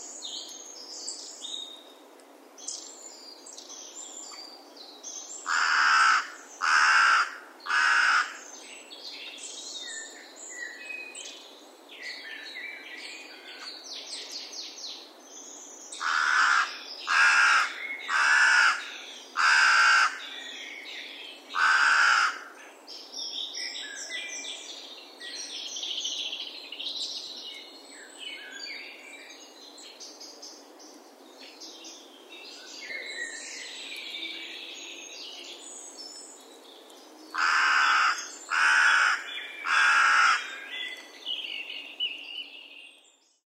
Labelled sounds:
Carrion Crow (Corvus corone)
- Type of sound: call